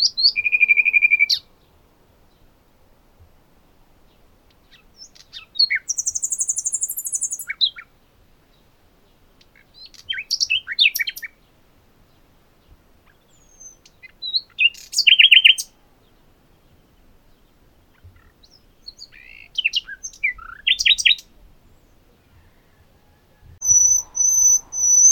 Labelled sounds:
Common Nightingale (Luscinia megarhynchos)
- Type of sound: song